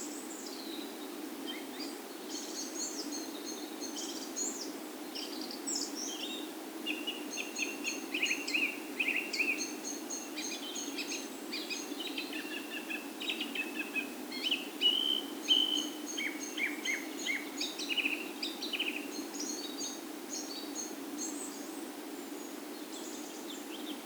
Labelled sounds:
Song Thrush (Turdus philomelos)